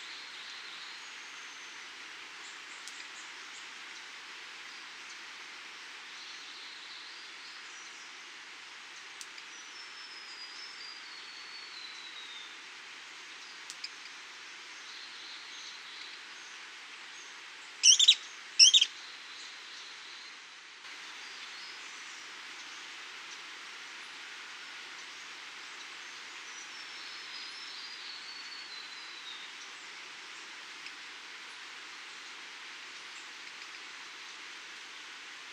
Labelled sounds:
Serra do Mar Tyrannulet (Phylloscartes difficilis)
- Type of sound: song